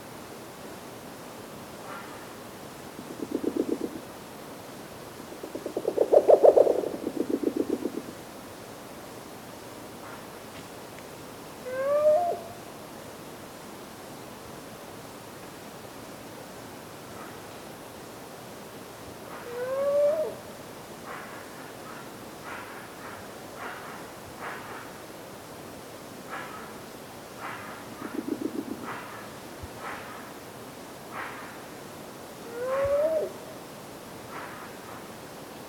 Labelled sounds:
Tawny-browed Owl (Pulsatrix koeniswaldiana)